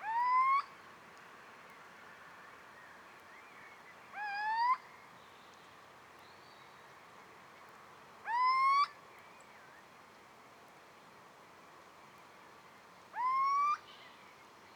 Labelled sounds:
Little Owl (Athene noctua)
- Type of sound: song